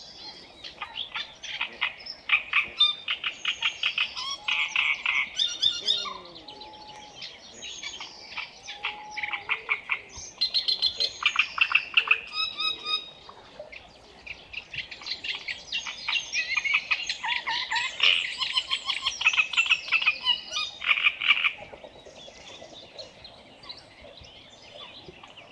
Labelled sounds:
Great Reed Warbler (Acrocephalus arundinaceus)
- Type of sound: song
- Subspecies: arundinaceus
- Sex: male
- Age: adult
- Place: RSPB Ham Wall, Glastonbury, Somerset, England, United Kingdom
- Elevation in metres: 2
- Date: 2023-05-06 17:30
- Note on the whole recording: Processed with high-pass and denoise filters on Adobe Audition. Male Great Reed Warbler singing in the reedbed on Loxton's Marsh Trail on an overcast day. Individual showing very well, flying between different song-post reeds